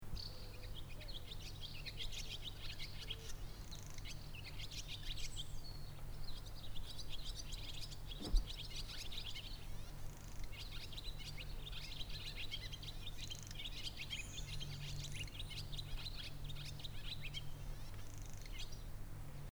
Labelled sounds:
Barn Swallow (Hirundo rustica)
- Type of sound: song
- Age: adult
- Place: Great Britain, Rutland, England, United Kingdom
- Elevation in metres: 70
- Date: 2020-07-30 13:30
- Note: Song from bird on wire